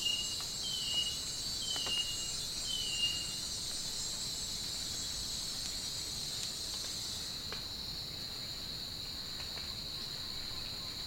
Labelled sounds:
Cinereous Mourner (Laniocera hypopyrra)